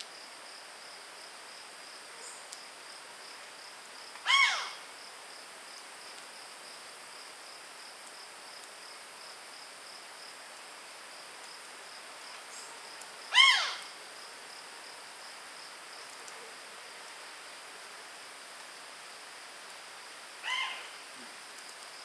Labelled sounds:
Guianan Cock-of-the-rock (Rupicola rupicola)